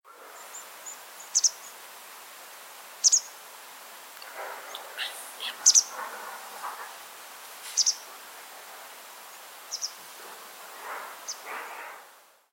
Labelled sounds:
White Wagtail (Motacilla alba)
- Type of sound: flight call
- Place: Tessenderlo, Limburg, Vlaanderen, Belgium
- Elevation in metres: 20
- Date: 2020-10-20 09:25